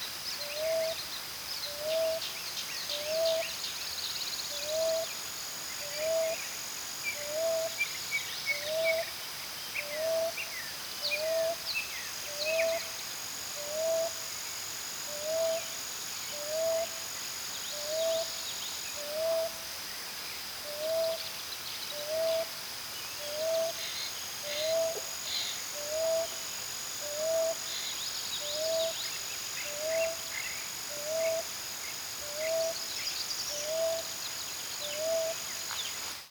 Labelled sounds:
Common Ground Dove (Columbina passerina)
- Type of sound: song
- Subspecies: passerina
- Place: Avon Park Air Force Range (Andrea Lea Road), Polk County, Florida, United States
- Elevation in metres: 30
- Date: 2018-04-02 08:00